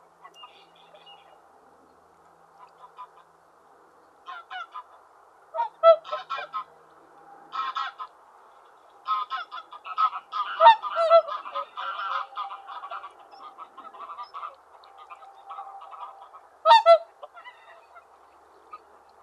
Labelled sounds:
Whooper Swan (Cygnus cygnus)
- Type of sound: call